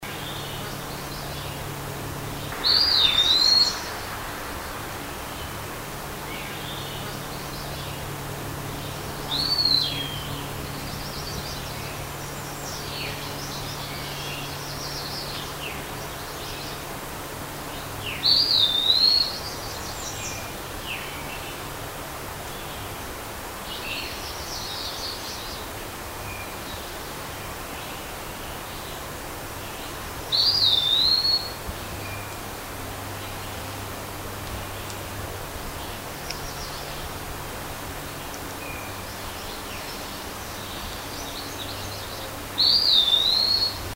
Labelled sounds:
Eastern Wood Pewee (Contopus virens)
- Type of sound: song
- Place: Roan Mountain State Park, Pisgah National Forest, Tennessee, United States
- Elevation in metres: 900
- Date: 2013-05-27 13:30